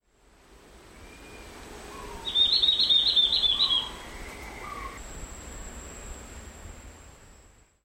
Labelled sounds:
Ferruginous-backed Antbird (Myrmoderus ferrugineus)
- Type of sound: song
- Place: Rio Grande forest reserve, Bolívar, Venezuela
- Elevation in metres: 160
- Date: 2015-02-08 07:00